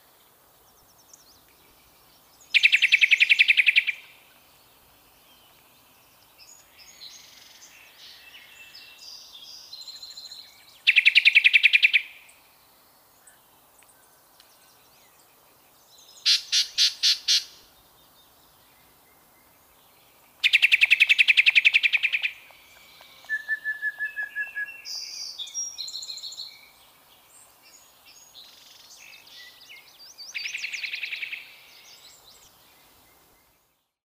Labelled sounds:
Yellow-breasted Chat (Icteria virens)
- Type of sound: song